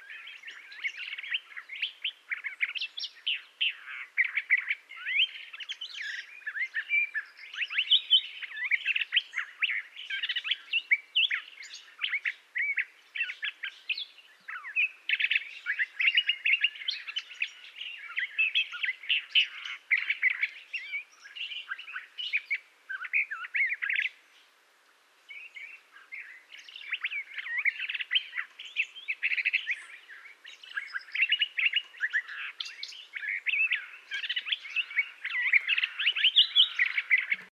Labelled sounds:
Curve-billed Thrasher (Toxostoma curvirostre)
- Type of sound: song